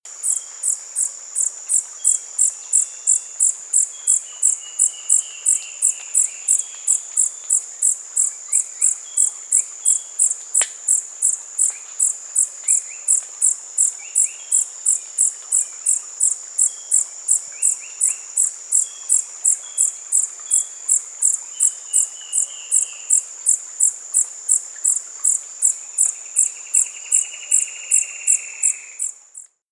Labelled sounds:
Blue-chinned Sapphire (Chlorestes notata)
- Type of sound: call, song
- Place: Reserva Natural Palmarí, Rio Javarí, AM, Brazil
- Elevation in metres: 80
- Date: 2018-09-17 08:30